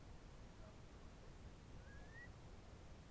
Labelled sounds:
Eurasian Curlew (Numenius arquata)
- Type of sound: nocturnal flight call
- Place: A Mariña Central (near O Sisto), Lugo, Galicia, Spain
- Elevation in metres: 100
- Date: 2021-08-03 01:00